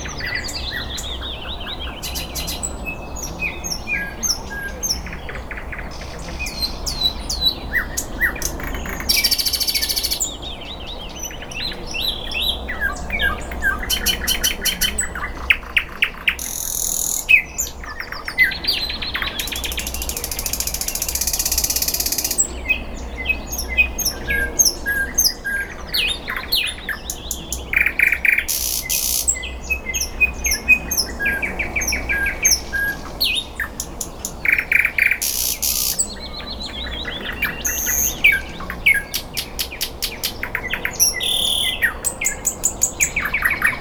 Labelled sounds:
Thrush Nightingale (Luscinia luscinia)
- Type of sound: song